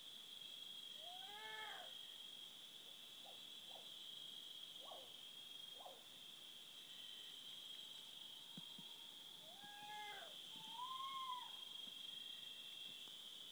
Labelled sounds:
Mottled Owl (Strix virgata)
- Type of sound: call